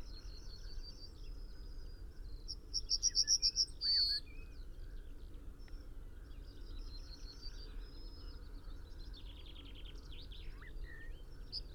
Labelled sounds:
Yellowhammer (Emberiza citrinella)
- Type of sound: song